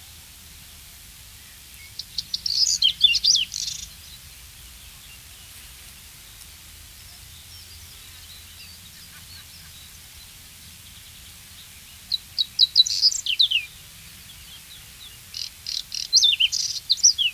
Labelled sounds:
Whinchat (Saxicola rubetra)
- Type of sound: song